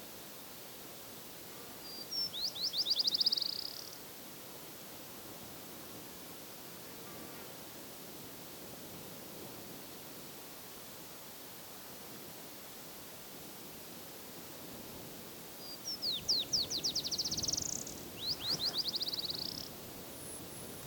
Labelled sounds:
Black-chinned Sparrow (Spizella atrogularis)
- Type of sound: song
- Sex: male
- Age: adult
- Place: Box Canyon, Pima County, Arizona, United States
- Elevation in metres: 1400
- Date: 2020-03-14 09:00
- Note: Recorded in typical thornscrub, hillside habitat. Counter-singing with another individual